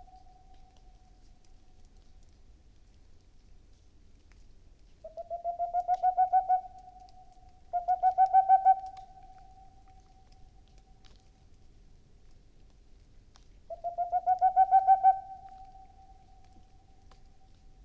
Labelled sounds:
Boreal Owl (Aegolius funereus)
- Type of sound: song